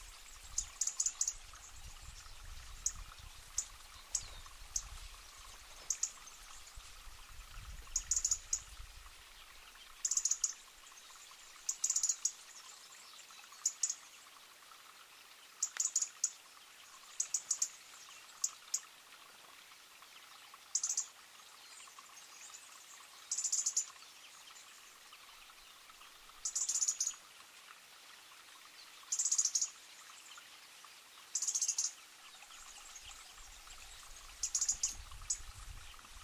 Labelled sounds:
European Robin (Erithacus rubecula)
- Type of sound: call